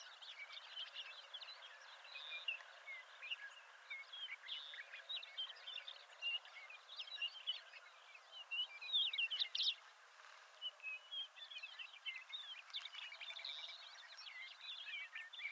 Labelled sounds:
Western Meadowlark (Sturnella neglecta)